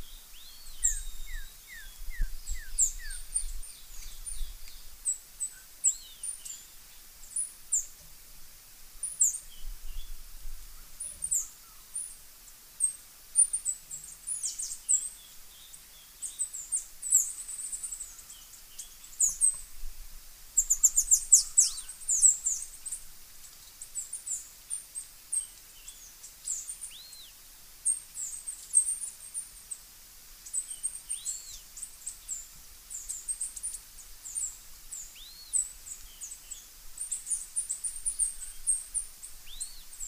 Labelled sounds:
Brassy-breasted Tanager (Tangara desmaresti)
- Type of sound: song